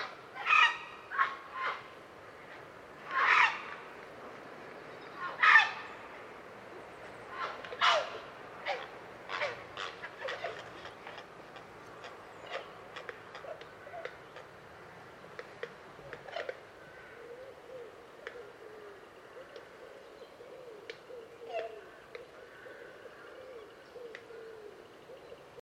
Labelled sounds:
Grey Heron (Ardea cinerea)